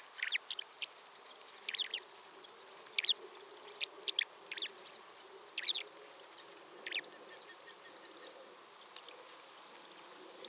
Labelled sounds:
Eurasian Skylark (Alauda arvensis)
- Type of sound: flight call, various calls in flight
- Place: Corbreuse, Essonne, Île-de-France, France
- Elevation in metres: 150
- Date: 2020-01-18 09:00